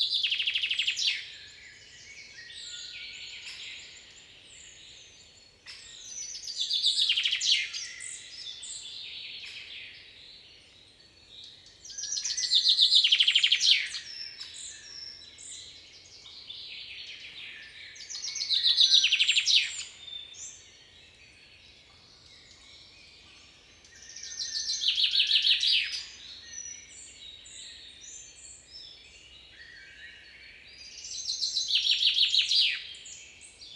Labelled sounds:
Common Chaffinch (Fringilla coelebs)
- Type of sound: song